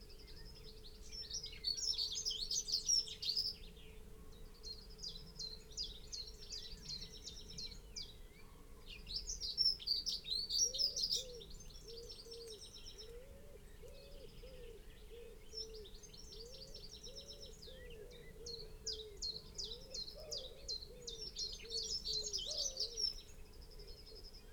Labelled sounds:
Dunnock (Prunella modularis)
- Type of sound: song